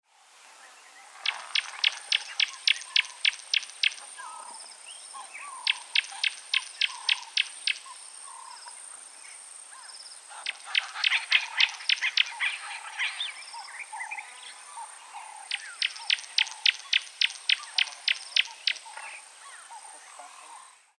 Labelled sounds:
Grey-backed Camaroptera (Camaroptera brevicaudata)
- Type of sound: song
- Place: Lake Mburo National Park, Kiruhura, Western Region, Uganda
- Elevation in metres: 1300
- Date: 2015-02-22 16:49